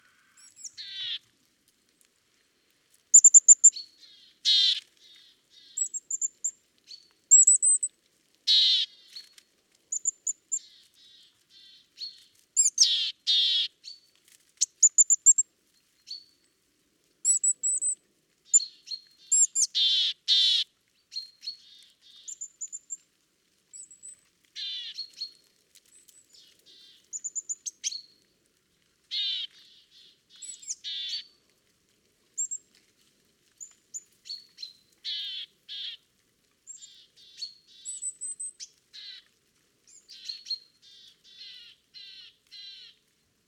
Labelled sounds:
Willow Tit (Poecile montanus)
- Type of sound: call
- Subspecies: montanus
- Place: Hoher Ifen, Kleinwalsertal, Vorarlberg, Austria
- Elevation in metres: 1600
- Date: 2015-03-23 10:00